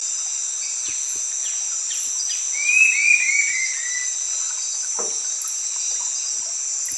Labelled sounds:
Curve-billed Scythebill (Campylorhamphus procurvoides)
- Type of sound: song
- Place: Regina, Rivière de la Manaré, French Guiana
- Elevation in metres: 50
- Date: 2019-04-22 18:30